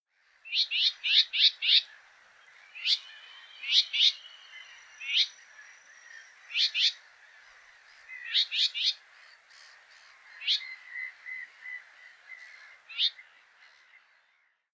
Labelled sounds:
Common Whitethroat (Curruca communis)
- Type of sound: call
- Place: Rieselfelder, Münster, Nordrhein-Westfalen, Germany
- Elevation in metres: 50
- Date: 2017-05-07 13:51